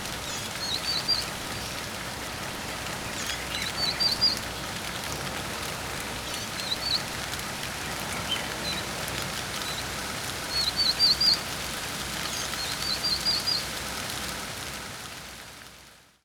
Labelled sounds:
Vinous-throated Parrotbill (Sinosuthora webbiana)